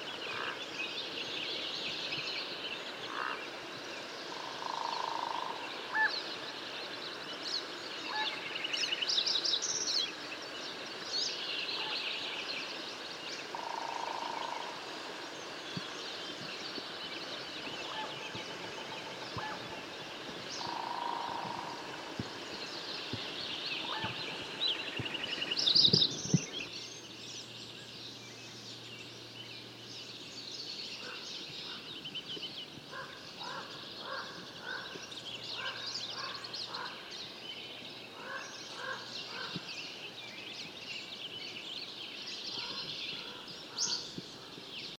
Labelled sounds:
Northern Raven (Corvus corax)
- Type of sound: call